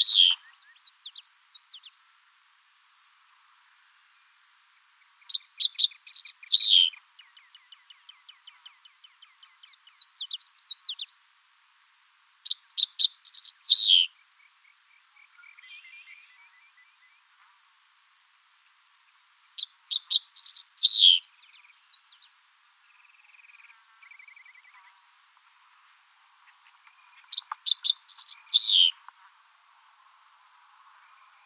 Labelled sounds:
Dickcissel (Spiza americana)
- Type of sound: song